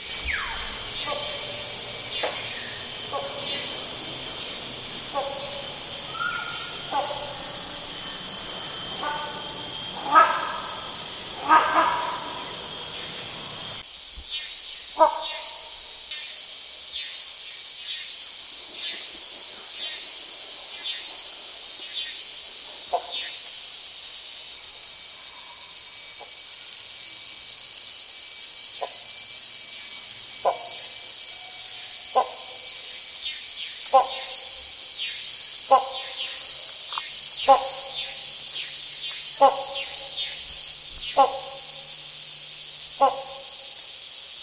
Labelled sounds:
Rhinoceros Hornbill (Buceros rhinoceros)
- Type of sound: call
- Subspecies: rhinoceros
- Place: Taman Negara, Sungai Relau, Merapoh, Pahang, Malaysia
- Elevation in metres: 180
- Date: 2013-09-08 13:30